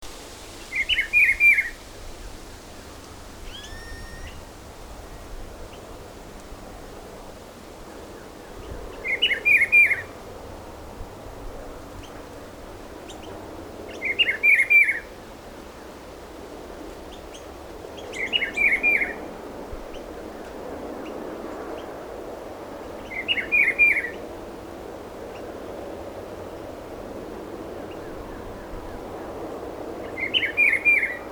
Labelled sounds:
Rufous-browed Peppershrike (Cyclarhis gujanensis)
- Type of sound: song
- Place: Catalão, Goiás, Brazil
- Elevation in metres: 950
- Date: 2018-08-28 10:00